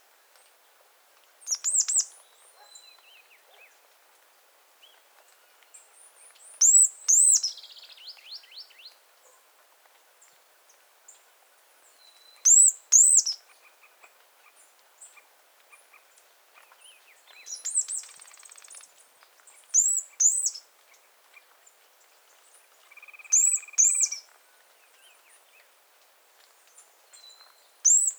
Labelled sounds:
Tawny-rumped Tyrannulet (Phyllomyias uropygialis)
- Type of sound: song